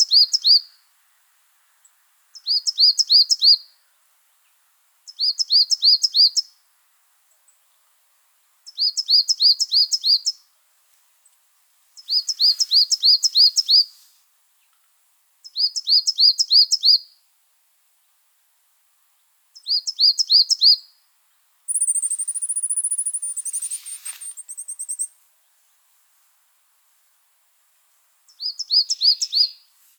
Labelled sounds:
Coal Tit (Periparus ater)
- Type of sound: song